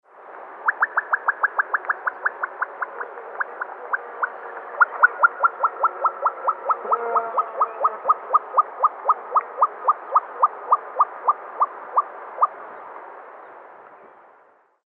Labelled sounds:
Moustached Turca (Pteroptochos megapodius)
- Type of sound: song
- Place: Farallones, Region Metropolitana, Chile
- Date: 1999-10-30